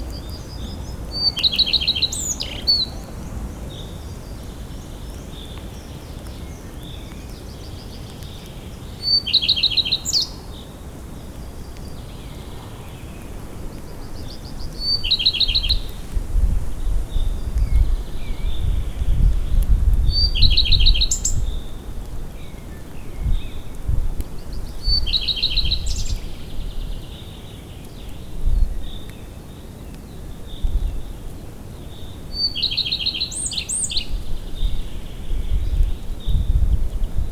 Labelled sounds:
Common Redstart (Phoenicurus phoenicurus)
- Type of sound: song